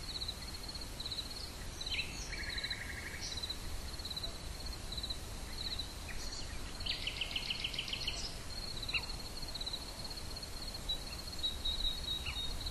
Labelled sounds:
Common Nightingale (Luscinia megarhynchos)
- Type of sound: song